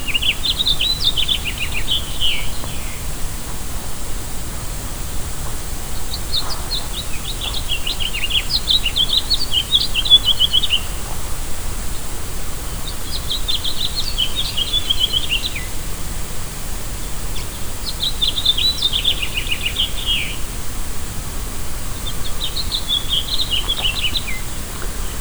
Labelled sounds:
House Finch (Haemorhous mexicanus)
- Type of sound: song